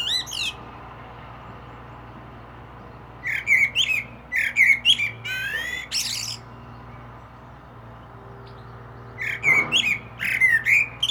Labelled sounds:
Common Blackbird (Turdus merula)
- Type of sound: song